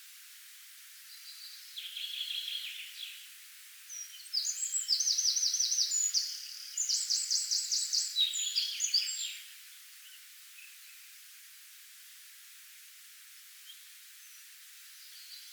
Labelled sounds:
Eurasian Wren (Troglodytes troglodytes)
- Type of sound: song